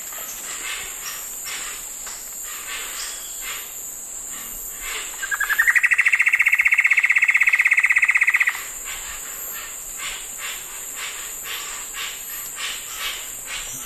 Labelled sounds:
Plumbeous Antbird (Myrmelastes hyperythrus)
- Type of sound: song